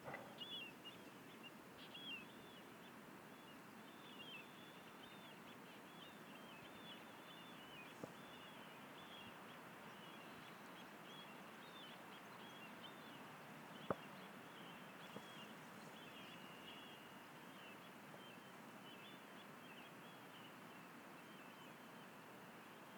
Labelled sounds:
Marbled Murrelet (Brachyramphus marmoratus)
- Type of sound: flight call